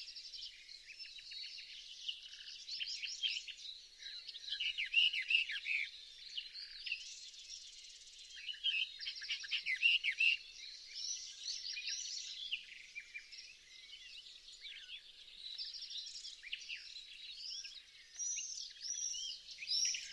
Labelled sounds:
Western Orphean Warbler (Curruca hortensis)
- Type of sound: song